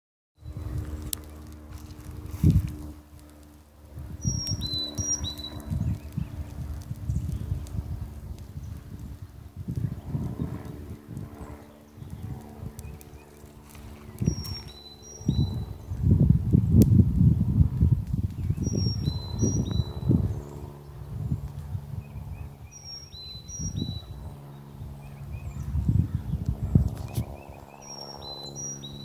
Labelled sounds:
Carolina Chickadee (Poecile carolinensis)
- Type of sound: call, song
- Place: Tennessee (near Chuckey), Greene County, Tennessee, United States
- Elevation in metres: 420
- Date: 2017-02-24 11:30
- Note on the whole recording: Bird was high in trees with little to no under brush. Appear to be the size of a warbler, sparrow, or gold finch. No binoculars, could not see detail. Sunny skies, warm for this time of year, mid 70s. There are two birds in this recording. The song in question is the high pitched, four note song you hear first and then continues through the recording but gets softer since the bird flew further away. Airplane noise as well